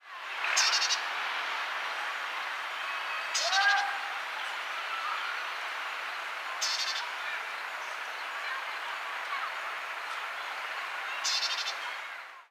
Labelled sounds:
Desert Whitethroat (Curruca minula)
- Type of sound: call
- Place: Mellat Park, Minab, Hormozgan Province, Iran
- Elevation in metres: 40
- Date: 2019-12-02 16:00